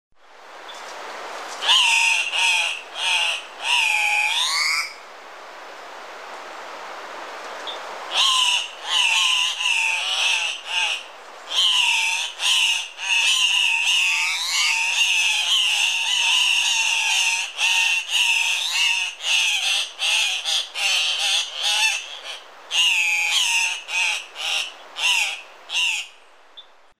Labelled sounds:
Andean Cock-of-the-rock (Rupicola peruvianus)
- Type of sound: song
- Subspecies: sanguinolentus
- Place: Pichincha: Mindo area, Ecuador
- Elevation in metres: 1500
- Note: Moore et al. 2013: Bird Sounds of Ecuador DVD Several males